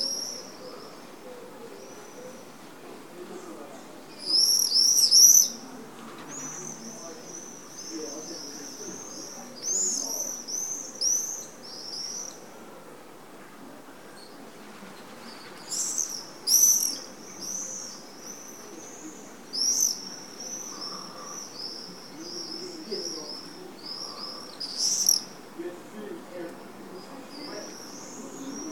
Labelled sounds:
Common Swift (Apus apus)
- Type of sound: call